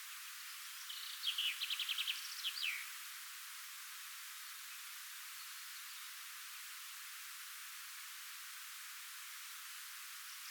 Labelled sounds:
Common Chaffinch (Fringilla coelebs)
- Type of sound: song